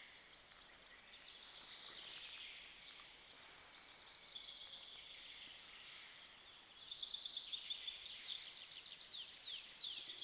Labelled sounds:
Tree Pipit (Anthus trivialis)
- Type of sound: song